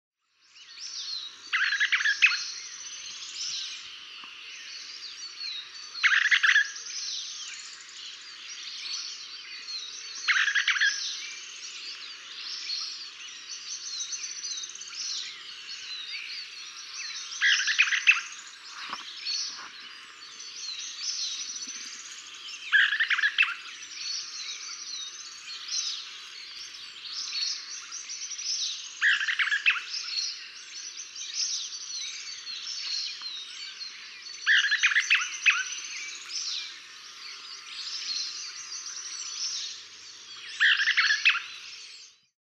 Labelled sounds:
Greater Wagtail-Tyrant (Stigmatura budytoides)
- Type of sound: dawn song
- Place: Taco Pozo, Chaco Province, Argentina
- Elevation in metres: 260
- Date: 2013-10-23 06:00
- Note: Recorded at dawn. ID certainty 80%